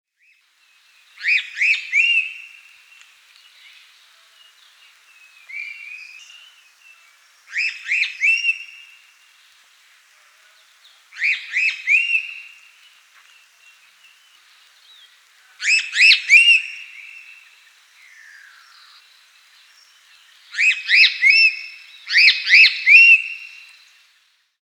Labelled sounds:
Piping Crow (Corvus typicus)
- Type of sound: call
- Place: Lore Lindu National Park, Sulawesi, Indonesia
- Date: 1999-09-11